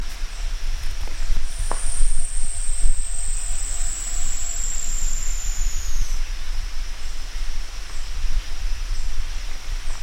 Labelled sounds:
Black-throated Brilliant (Heliodoxa schreibersii)
- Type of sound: calling - territorial?
- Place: Chontayacu Area, Ecuador
- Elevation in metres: 900
- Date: 2009-12-16
- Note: a Male of Black-throated Brilliant, calling (territorial)...in the late afternoon!!!